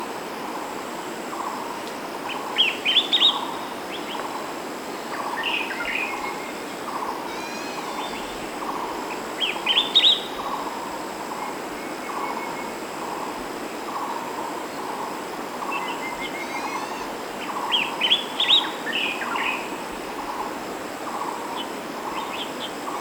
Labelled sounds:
Collared Finchbill (Spizixos semitorques)
- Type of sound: song
- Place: Daguan tunnel, Shuili Township, Nantou County, Taiwan Province, Taiwan
- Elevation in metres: 400
- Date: 2018-03-18 09:21
- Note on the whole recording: standing on the top of a bamboo, vocalizing